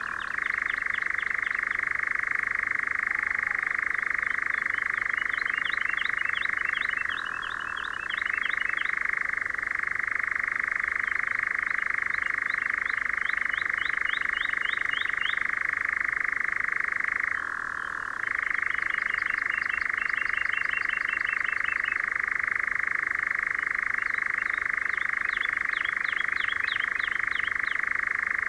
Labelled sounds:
European Nightjar (Caprimulgus europaeus)
- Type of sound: song